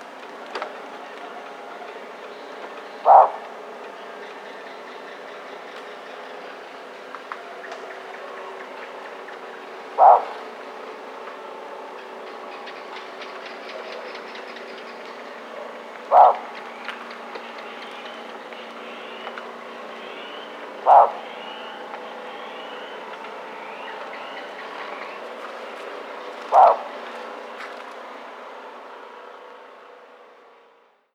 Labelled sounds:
Mantanani Scops Owl (Otus mantananensis)
- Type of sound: call